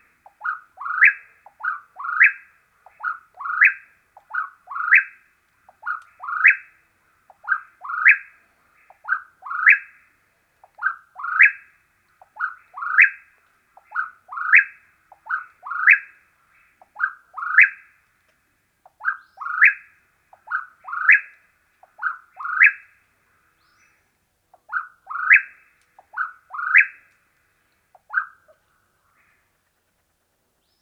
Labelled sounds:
Mexican Whip-poor-will (Antrostomus arizonae)
- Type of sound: song